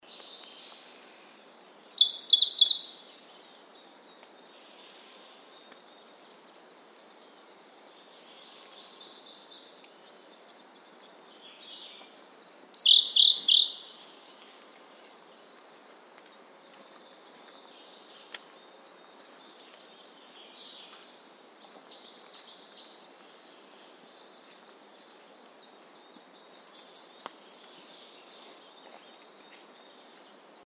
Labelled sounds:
Indian Blue Robin (Larvivora brunnea)
- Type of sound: song
- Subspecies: brunnea
- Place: Wu Yi-Peng, Sichuan, China
- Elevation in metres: 2550
- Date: 2006-04-26 06:45